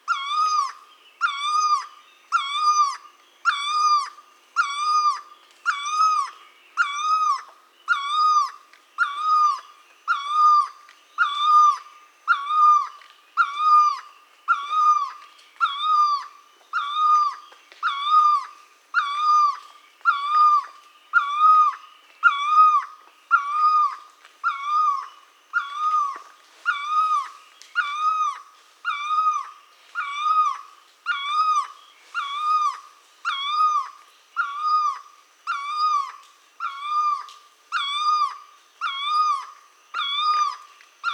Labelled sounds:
Great Barbet (Psilopogon virens)
- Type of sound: song
- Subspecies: virens
- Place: Pak Sha O, Sai Kung District, New Territories, Hong Kong, China
- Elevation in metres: 70
- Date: 2020-03-30 17:30
- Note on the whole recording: Evergreen broadleaf secondary forest. Normalised, 12dB HP 500Hz. Same male as in XC881678. Not the male from the duetting pair in XC881676